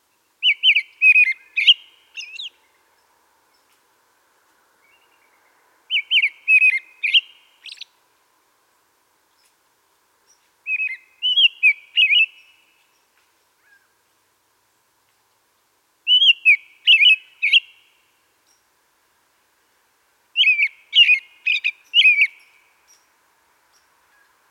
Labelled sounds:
American Robin (Turdus migratorius)